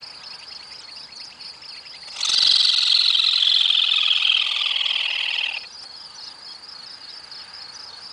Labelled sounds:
Rufous-sided Crake (Laterallus melanophaius)
- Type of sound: song
- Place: Garopaba, Santa Catarina, Brazil
- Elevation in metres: 10
- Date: 2012-10-13 07:12